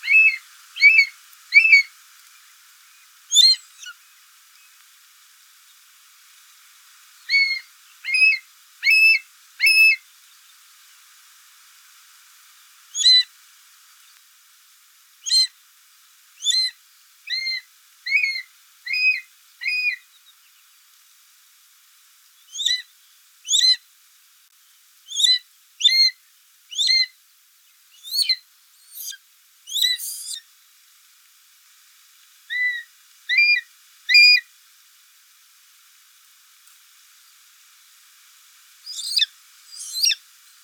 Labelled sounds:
Long-legged Buzzard (Buteo rufinus)
- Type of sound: call